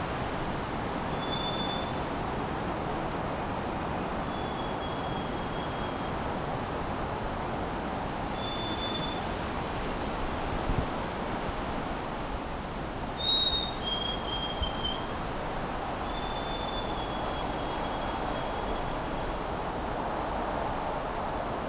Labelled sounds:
White-throated Sparrow (Zonotrichia albicollis)
- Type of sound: song